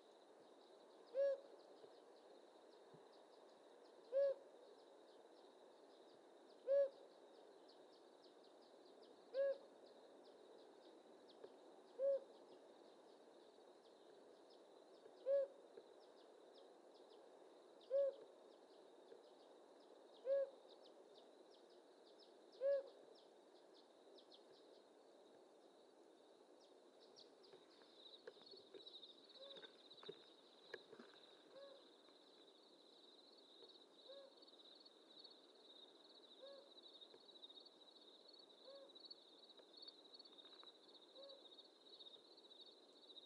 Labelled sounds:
Flammulated Owl (Psiloscops flammeolus)
- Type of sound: song